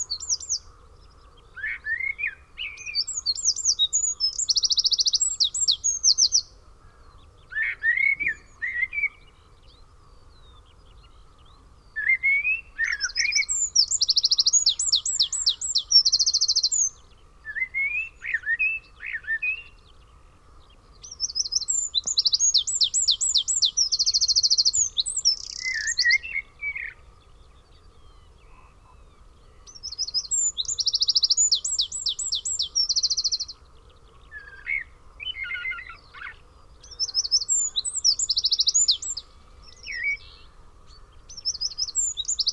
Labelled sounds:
Common Blackbird (Turdus merula)
- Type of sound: song